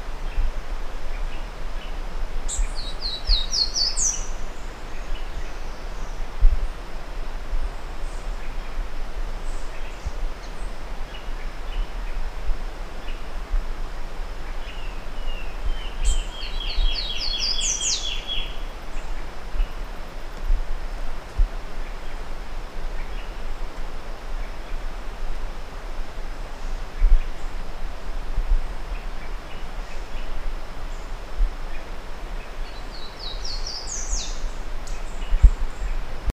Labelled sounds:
Golden-crowned Warbler (Basileuterus culicivorus)
- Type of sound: song